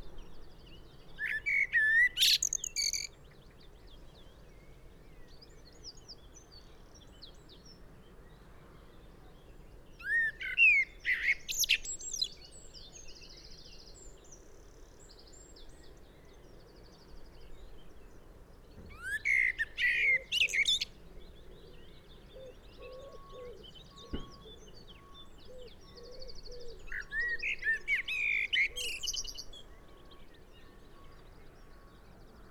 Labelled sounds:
Common Blackbird (Turdus merula)
- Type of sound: song